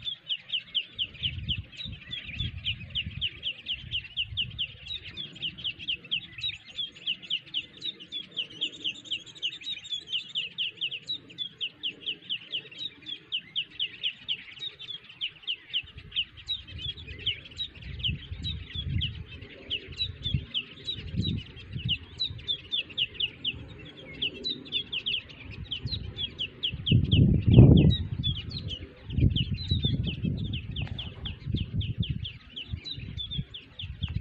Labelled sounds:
Scarlet-chested Sunbird (Chalcomitra senegalensis)
- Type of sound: call